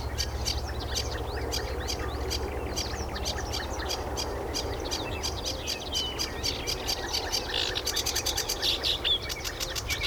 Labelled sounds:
Sedge Warbler (Acrocephalus schoenobaenus)
- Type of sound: song